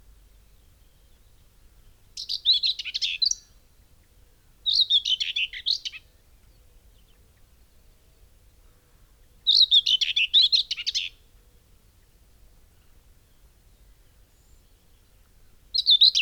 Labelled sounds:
Common Whitethroat (Curruca communis)
- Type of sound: call, song
- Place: Ryedale District (near Helperthorpe), North Yorkshire, England, United Kingdom
- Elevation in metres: 80
- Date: 2014-06-30 05:12